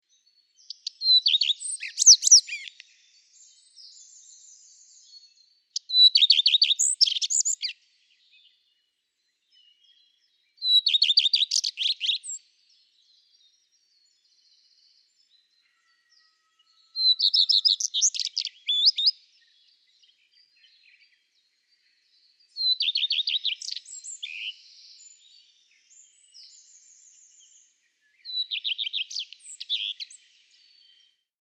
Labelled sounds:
Common Redstart (Phoenicurus phoenicurus)
- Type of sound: song
- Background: (Achtergrond: Winterkoning)
- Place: Heidebos, Moerbeke, Oost-Vlaanderen, Belgium
- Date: 2007-05-01 08:25